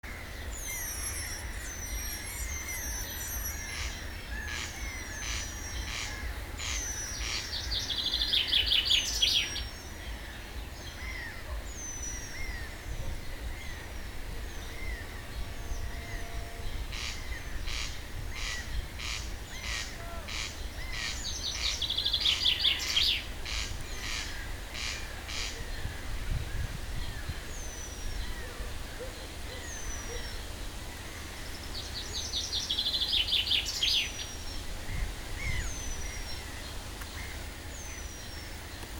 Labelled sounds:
Eurasian Penduline Tit (Remiz pendulinus)
- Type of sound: begging call
- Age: juvenile
- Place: Alatyr, Russian Federation
- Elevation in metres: 80
- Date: 2014-06-19 20:00